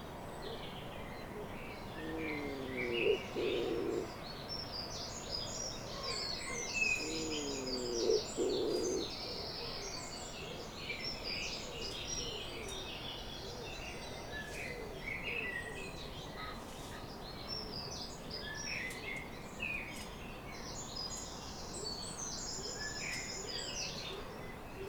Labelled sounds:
Common Wood Pigeon (Columba palumbus)
- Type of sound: call